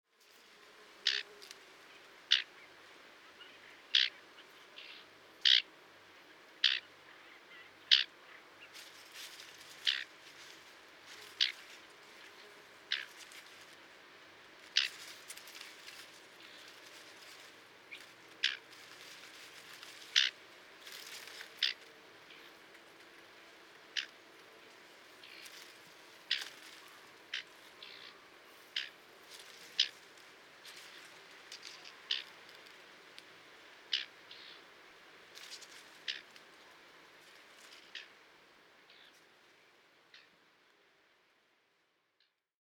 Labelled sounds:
Eurasian Reed Warbler (Acrocephalus scirpaceus)
- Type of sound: alarm call
- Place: Ryholm, Västergötland, Sweden
- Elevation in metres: 90
- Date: 2016-07-22 12:05